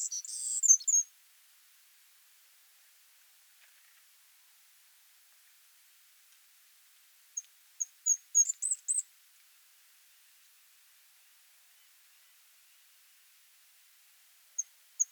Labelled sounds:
Savannah Sparrow (Passerculus sandwichensis)
- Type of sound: song